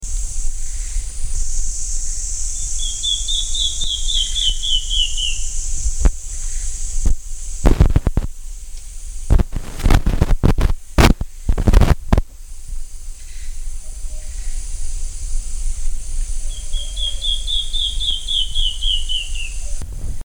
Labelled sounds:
Black-faced Antbird (Myrmoborus myotherinus)
- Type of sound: song
- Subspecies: elegans
- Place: Yuturi Lodge, Orellana, Ecuador
- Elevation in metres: 200
- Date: 2003-12-02 14:00